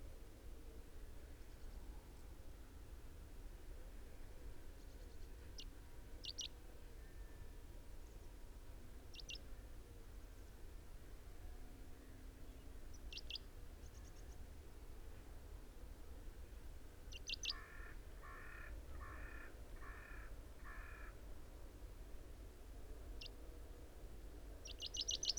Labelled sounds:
Common Chaffinch (Fringilla coelebs)